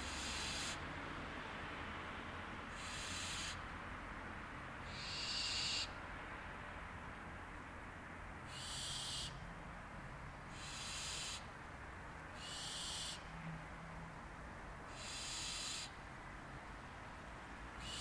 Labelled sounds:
Western Barn Owl (Tyto alba)